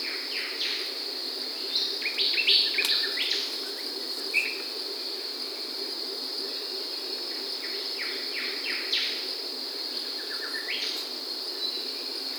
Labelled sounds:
Santa Cruz Ground Dove (Pampusana sanctaecrucis)
- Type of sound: call
- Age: adult
- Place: Tabwemasana, Vanuatu
- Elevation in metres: 1312
- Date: 2021-08-26 8:45
- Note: Repeated notes at about 400Hz